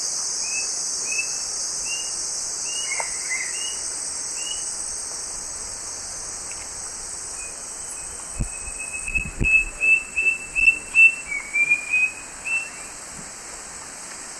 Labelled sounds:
Moluccan Cuckoo (Cacomantis aeruginosus)
- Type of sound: song